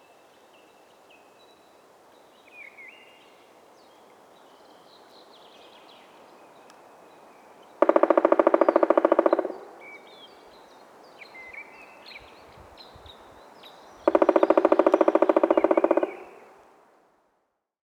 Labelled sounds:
Eurasian Three-toed Woodpecker (Picoides tridactylus)
- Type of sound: drumming